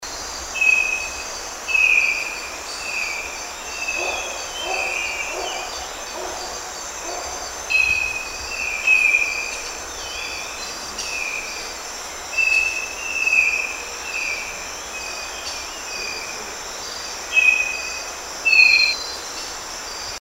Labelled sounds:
Chestnut-backed Antbird (Poliocrania exsul)
- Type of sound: song
- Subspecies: occidentalis
- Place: Las Esquinas Rainforest Lodge, Puntarenas, Costa Rica
- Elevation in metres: 150
- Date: 2012-07-04